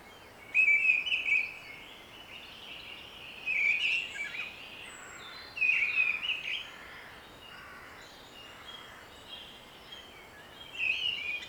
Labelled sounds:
Mistle Thrush (Turdus viscivorus)
- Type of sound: song